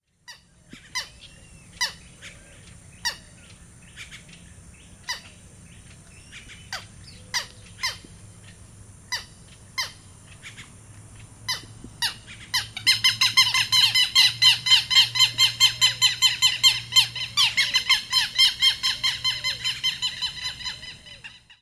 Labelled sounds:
Southern Lapwing (Vanellus chilensis)
- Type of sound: alarm call, flight call
- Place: Gamboa Rainforest Resort, Gamboa, Colón Province, Panama
- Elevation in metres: 50
- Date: 2018-07-09 06:30